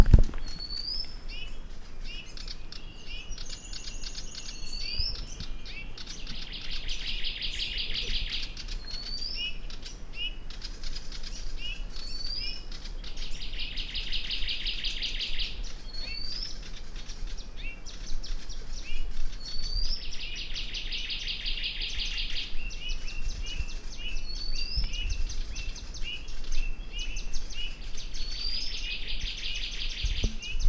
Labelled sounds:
Rubeho Akalat (Sheppardia aurantiithorax)
- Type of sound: call
- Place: Ukaguru Mts., Tanzania
- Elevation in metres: 950
- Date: 2015-11-19 10:00